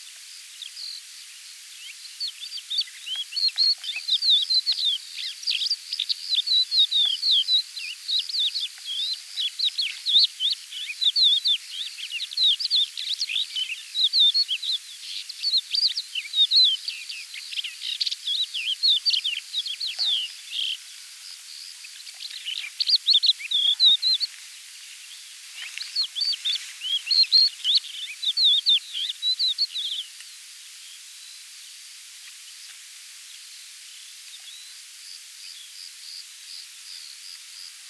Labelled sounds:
Crested Lark (Galerida cristata)
- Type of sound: song
- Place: Saintes-Maries-de-la-Mer, Bouches-du-Rhône, Provence-Alpes-Côte d'Azur, France
- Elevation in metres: 0
- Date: 2017-05-26 20:00